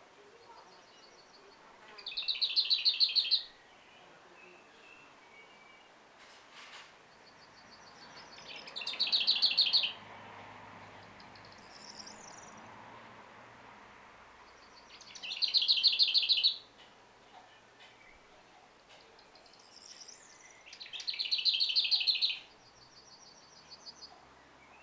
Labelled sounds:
Lesser Whitethroat (Curruca curruca)
- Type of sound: song